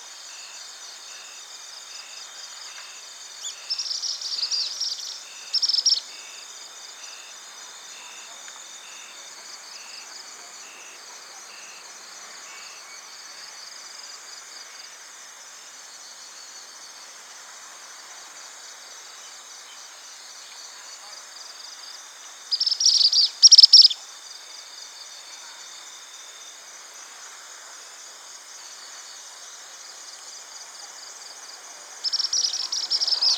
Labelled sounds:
Asian Palm Swift (Cypsiurus balasiensis)
- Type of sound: call